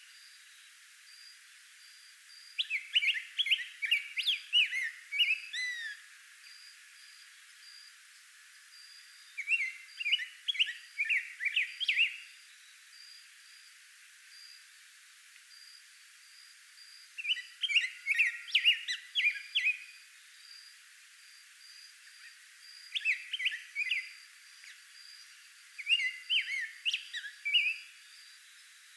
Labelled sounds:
Golden Grosbeak (Pheucticus chrysogaster)
- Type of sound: song